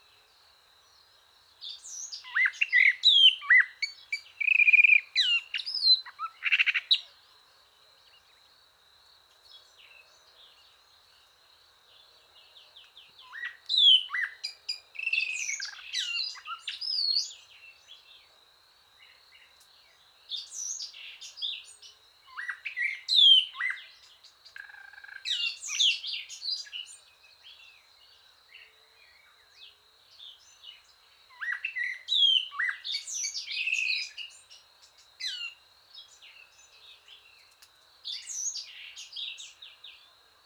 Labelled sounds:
Blue Mockingbird (Melanotis caerulescens)
- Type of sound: song